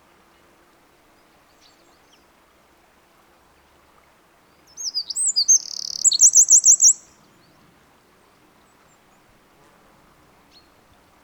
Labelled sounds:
Eurasian Wren (Troglodytes troglodytes)
- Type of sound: song